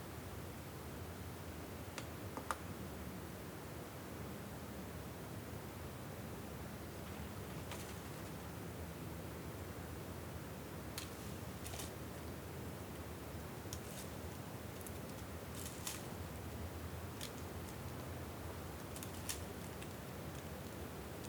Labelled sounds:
Great Spotted Woodpecker (Dendrocopos major)
- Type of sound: foraging sound